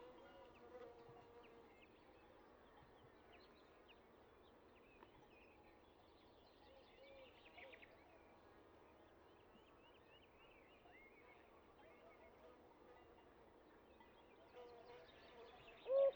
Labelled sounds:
Eurasian Collared Dove (Streptopelia decaocto)
- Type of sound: song